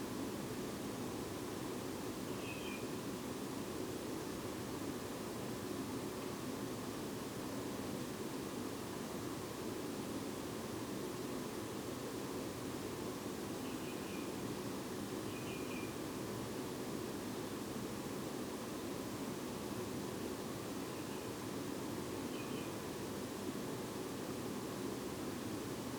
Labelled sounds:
Common Greenshank (Tringa nebularia)
- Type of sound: call, flight call, nocturnal flight call
- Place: Great Britain (near Scopwick), Lincolnshire, England, United Kingdom
- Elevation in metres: 20
- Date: 2021-08-23 01:15
- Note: Recorder runs all night in garden in rural Lincolnshire. Bird must have been fairly distant, so apologies for the poor quality, but this is the first nocmig record for this site